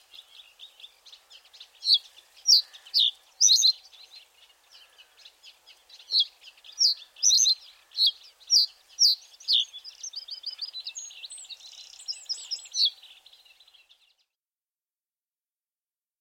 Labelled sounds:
Common Reed Bunting (Emberiza schoeniclus)
- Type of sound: song